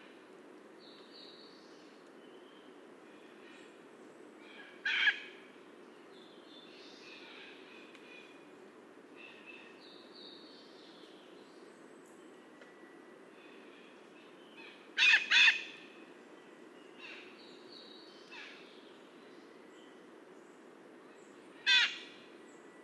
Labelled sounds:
Golden-plumed Parakeet (Leptosittaca branickii)
- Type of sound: call